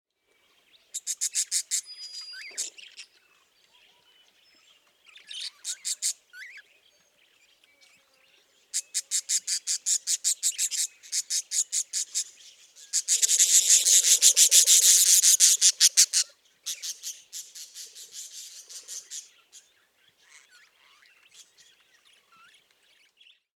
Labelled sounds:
Budgerigar (Melopsittacus undulatus)
- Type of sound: call
- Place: Paroo Darling National Park, New South Wales, Australia
- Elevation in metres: 120
- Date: 2020-08-25 09:00